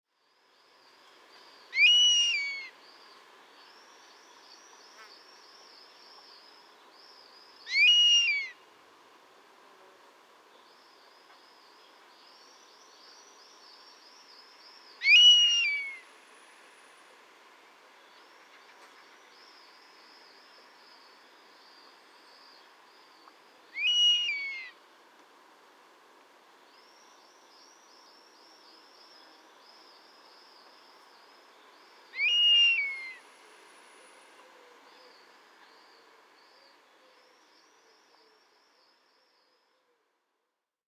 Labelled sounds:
European Honey Buzzard (Pernis apivorus)
- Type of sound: flight call
- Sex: male
- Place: Källedalen, Fröstorp, Tibro, Västergötland, Sweden
- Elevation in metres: 140
- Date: 2017-08-01 00:11
- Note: Male in display flight